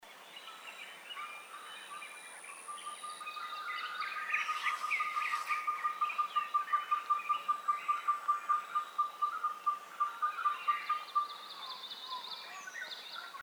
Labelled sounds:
Yellow-throated Tinkerbird (Pogoniulus subsulphureus)
- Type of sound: song
- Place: The Neck, Bwindi NP, Kinkiizi, Kanungu, Western Region, Uganda
- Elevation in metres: 1500
- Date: 2015-02-28 14:12